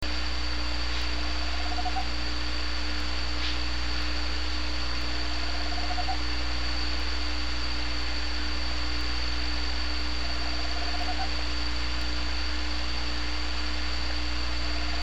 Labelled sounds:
Tropical Screech Owl (Megascops choliba)
- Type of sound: song
- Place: Praia do Gamela, Sirinhaém, Pernambuco, Brazil
- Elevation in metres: 0
- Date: 2003-11-06 19:30